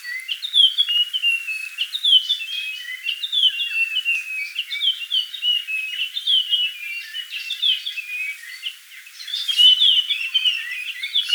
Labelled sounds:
Puff-throated Babbler (Pellorneum ruficeps)
- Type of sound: song
- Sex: male
- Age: adult
- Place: Tea plantation, Golaghat, Assam, India
- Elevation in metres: 100
- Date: 2024-02-13 07:00